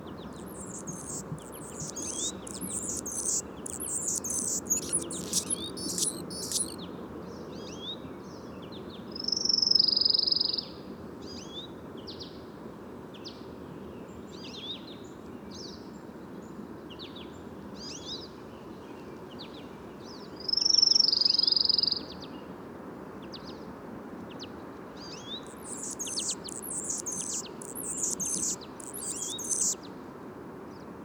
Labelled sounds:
Anna's Hummingbird (Calypte anna)
- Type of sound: call
- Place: Pacific Spirit Regional Park, British Columbia, Canada
- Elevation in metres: 50
- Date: 2019-05-12 05:30
- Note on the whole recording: Recording normalized to -3dB. Sections were from the same individual